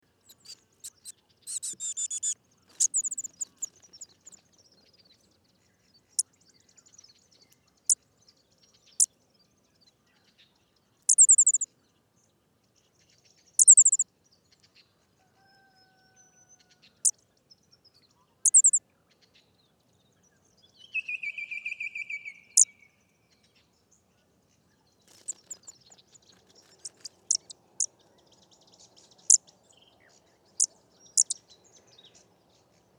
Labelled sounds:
Superb Fairywren (Malurus cyaneus)
- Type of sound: call
- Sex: male
- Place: Bakers Beach, Tasmania, Australia
- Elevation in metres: 10
- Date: 2020-06-29 10:30
- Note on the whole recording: Bird foraging on the ground